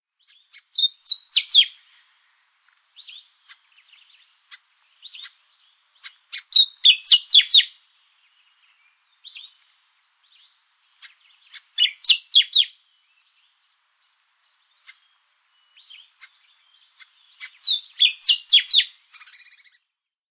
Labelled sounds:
Grey Sunbird (Cyanomitra veroxii)
- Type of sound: song
- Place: Near Martindale, Eastern Cape, South Africa
- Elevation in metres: 240
- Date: 2017-06-03 07:45
- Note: Calling in dense riverine bush